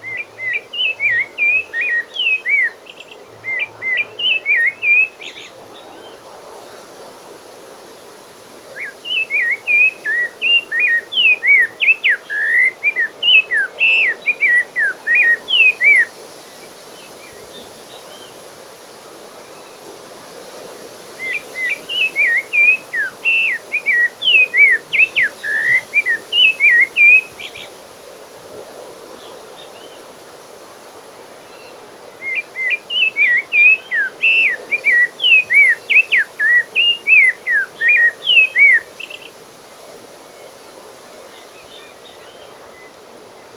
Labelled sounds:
Rufous-bellied Thrush (Turdus rufiventris)
- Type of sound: song